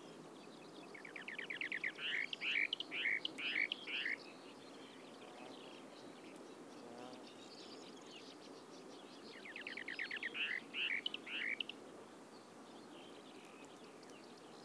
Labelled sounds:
Eastern Orphean Warbler (Curruca crassirostris)
- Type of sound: song